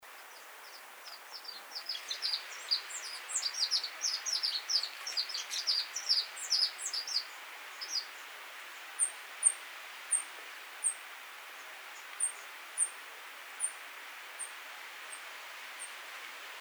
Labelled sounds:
Glossy Flowerpiercer (Diglossa lafresnayii)
- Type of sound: call, song
- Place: Parque Regional Natural Ucumarí, La Pastora, Risaralda, Colombia
- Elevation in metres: 3300
- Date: 2017-02-08 10:12